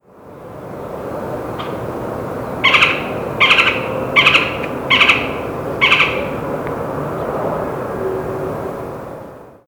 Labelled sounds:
Velasquez's Woodpecker (Melanerpes santacruzi)
- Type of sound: dawn song, song
- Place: Xalapa Enríquez, Xalapa, Veracruz, Mexico
- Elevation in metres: 1400
- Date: 2016-04-01 06:15